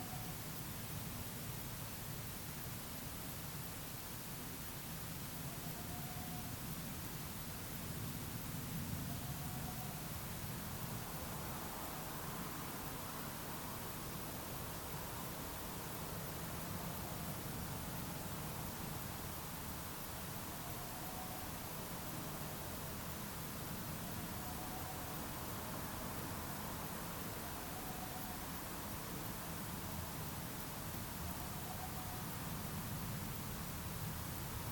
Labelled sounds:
Boreal Owl (Aegolius funereus)